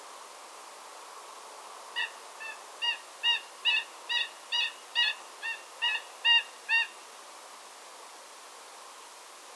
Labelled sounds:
Eurasian Coot (Fulica atra)
- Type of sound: nocturnal flight call
- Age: adult
- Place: Ireland (near Upper Rathduff), Cork, County Cork, Ireland
- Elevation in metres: 160
- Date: 2021-01-10 20:30